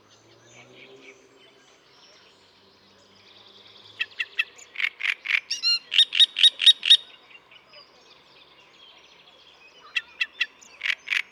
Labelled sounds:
Great Reed Warbler (Acrocephalus arundinaceus)
- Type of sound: song